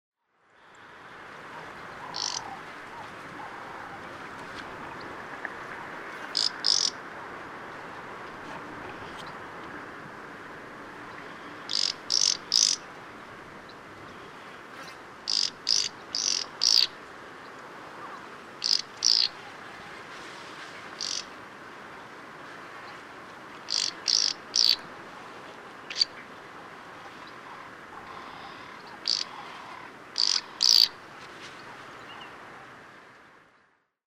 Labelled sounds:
Black-chested Prinia (Prinia flavicans)
- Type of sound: call
- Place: Hohenstein Lodge, Namibia
- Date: 2016-11-09 17:30